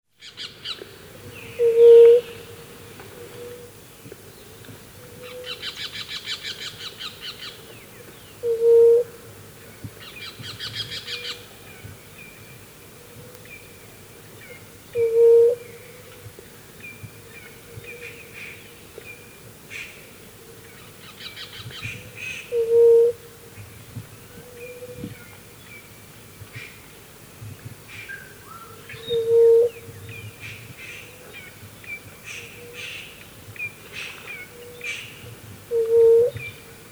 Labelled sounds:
White-tipped Dove (Leptotila verreauxi)
- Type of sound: song
- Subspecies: decolor
- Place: Guayas: Cerro Blanco, Ecuador
- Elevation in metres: 50
- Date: 1996-12-24 17:15